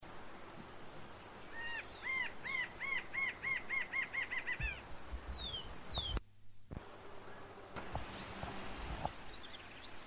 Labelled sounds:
Rufous-capped Antshrike (Thamnophilus ruficapillus)
- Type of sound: song
- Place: Gocta, near Chachapoyas, Amazonas, Peru
- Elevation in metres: 2000
- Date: 2006-05-27 10:00